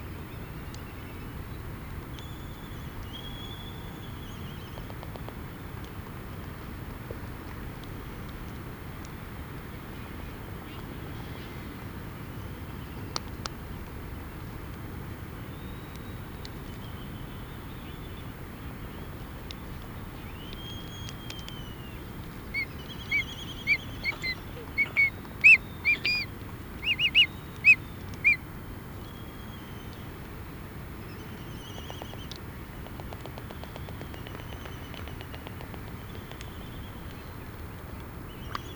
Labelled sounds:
Black-footed Albatross (Phoebastria nigripes)
- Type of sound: call